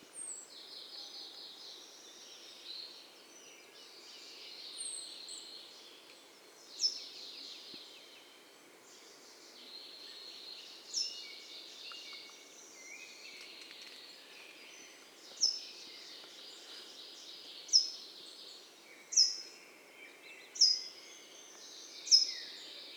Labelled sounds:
Brambling (Fringilla montifringilla)